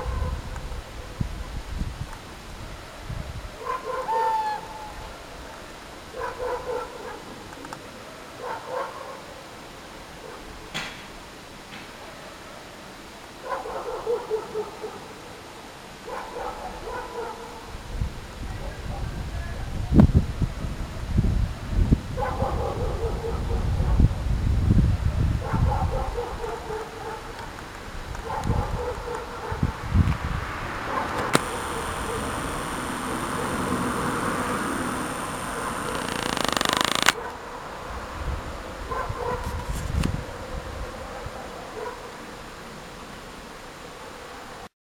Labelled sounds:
Little Owl (Athene noctua)
- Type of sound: song